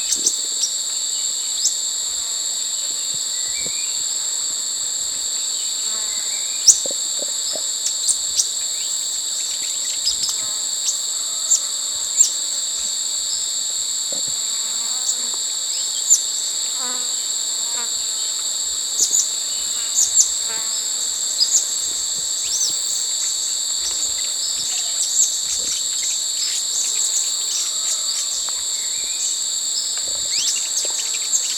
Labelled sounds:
Purple-throated Sunbird (Leptocoma sperata)
- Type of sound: call